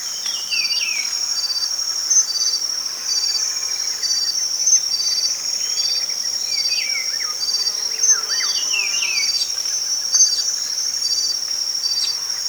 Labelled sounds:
Buff-throated Saltator (Saltator maximus)
- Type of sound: song